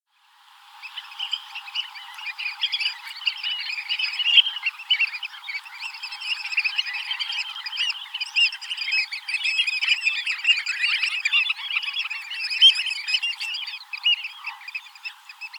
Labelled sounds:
Eurasian Oystercatcher (Haematopus ostralegus)
- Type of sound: call
- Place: Bei Helmsand, Elpersbüttel, Dithmarschen, Germany
- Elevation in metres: 0
- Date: 2013-09-20 14:49